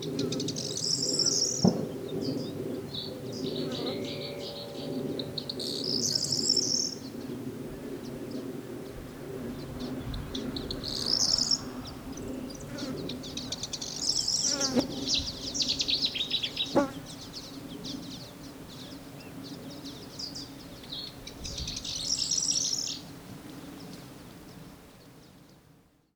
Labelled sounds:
Corn Bunting (Emberiza calandra)
- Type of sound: song